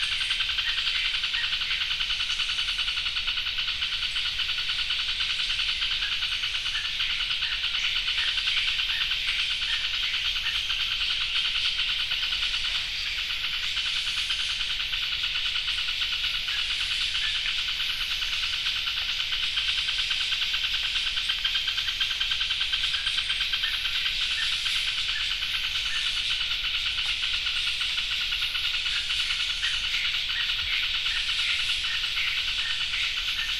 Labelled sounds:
Bamboo Foliage-gleaner (Anabazenops dorsalis)
- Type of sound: rattle